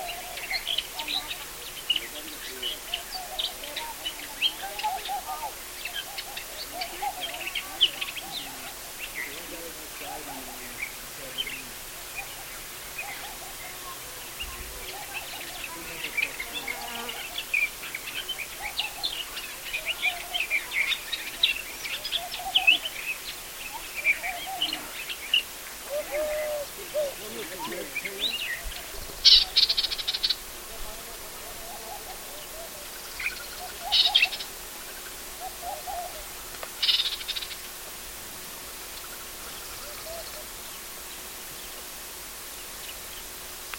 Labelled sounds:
Lesser Whitethroat (Curruca curruca)